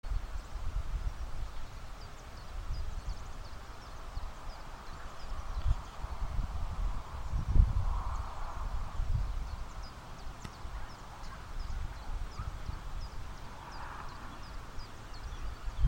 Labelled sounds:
Common Chiffchaff (Phylloscopus collybita)
- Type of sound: song
- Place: Benevento, Provincia di Benevento, Campania, Italy
- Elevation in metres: 160
- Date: 2016-04-03 09:00
- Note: I would like to ask help in determining the species which is singin on my recording. You can hear it two times. The habitat is agroecosystem near a river on 120 meter about see level more or less